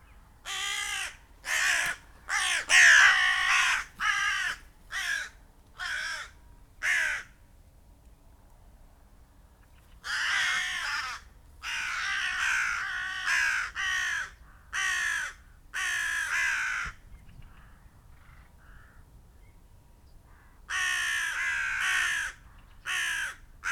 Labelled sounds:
Carrion Crow (Corvus corone)